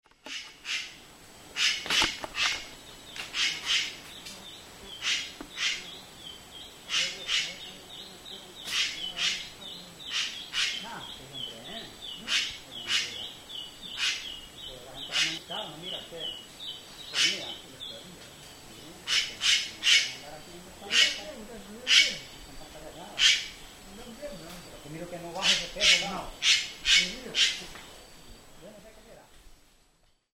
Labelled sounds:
Unicolored Jay (Aphelocoma unicolor)
- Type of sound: call
- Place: Parque Nacional Pico Bonito, Sector Sur - Corozal, Atlantida, Honduras
- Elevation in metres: 2100
- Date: 2012-06-06 03:00